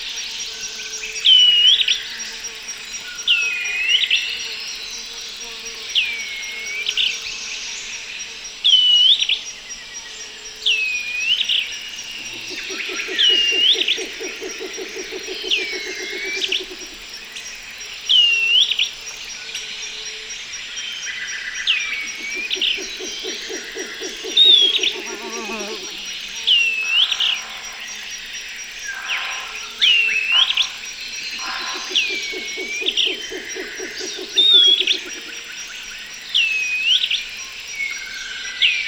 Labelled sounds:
Flammulated Flycatcher (Ramphotrigon flammulatum)
- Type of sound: dawn song